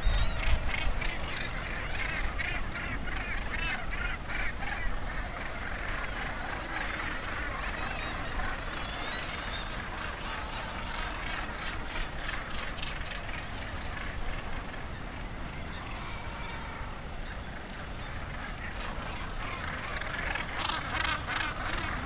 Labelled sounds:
Northern Gannet (Morus bassanus)